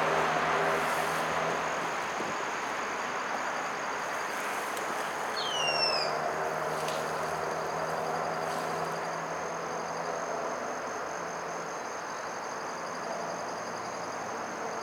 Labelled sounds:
Black-and-crimson Oriole (Oriolus cruentus)
- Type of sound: call